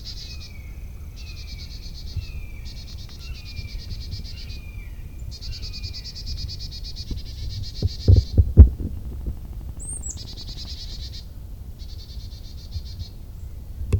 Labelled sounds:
Carolina Chickadee (Poecile carolinensis)